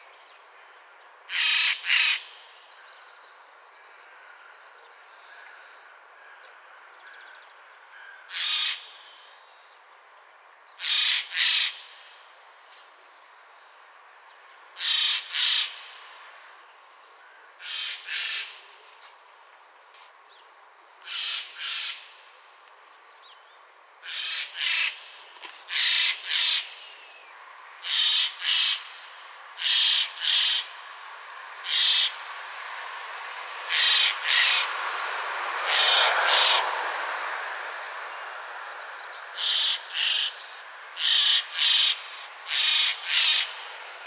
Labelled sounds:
Eurasian Jay (Garrulus glandarius)
- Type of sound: alarm call, call
- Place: Okęcie Business Park 01 (near Warszawa), Warszawa, mazowieckie, Poland
- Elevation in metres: 110
- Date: 2019-03-24 07:00